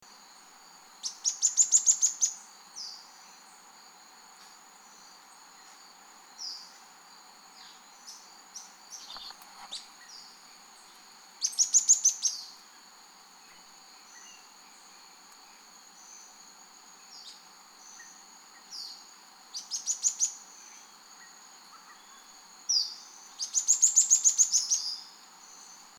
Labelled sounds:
Streaked Xenops (Xenops rutilans)
- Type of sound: song
- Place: Porto Seguro, Bahia, Brazil
- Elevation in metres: 80
- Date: 2017-05-12 07:00
- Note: FCF2122 - Fonoteca Casa da Floresta